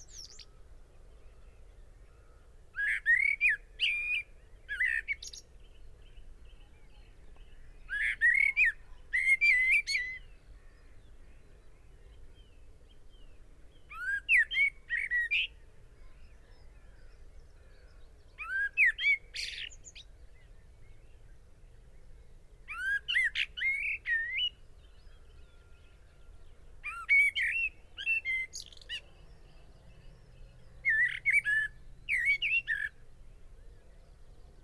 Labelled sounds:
Common Blackbird (Turdus merula)
- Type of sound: song